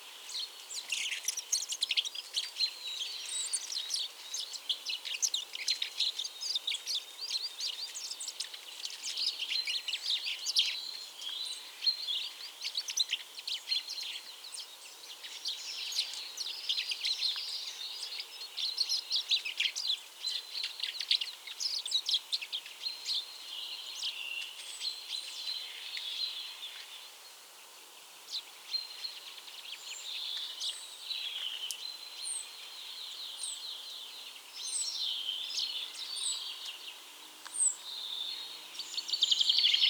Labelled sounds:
European Robin (Erithacus rubecula)
- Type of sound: subsong
- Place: Milly-la-Forêt, Essonne, Île-de-France, France
- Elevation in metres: 120
- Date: 2019-02-23 15:00